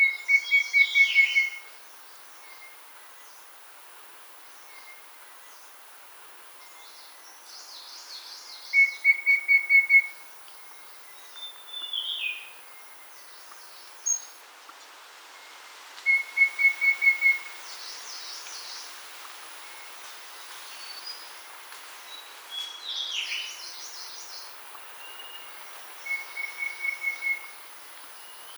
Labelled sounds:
Rufous-capped Babbler (Cyanoderma ruficeps)
- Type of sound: song